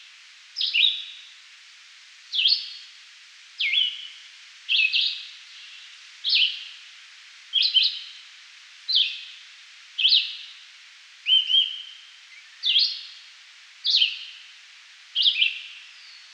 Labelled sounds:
Red-eyed Vireo (Vireo olivaceus)
- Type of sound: song